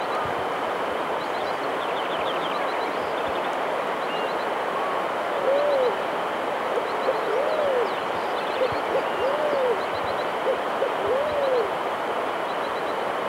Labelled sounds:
Pale-vented Pigeon (Patagioenas cayennensis)
- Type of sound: song
- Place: Serra da Canastra, Minas Gerais, Brazil
- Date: 2004-08-01 06:30
- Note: ID certainty 100%. (Archiv. tape 328 side B track 37 seq. A)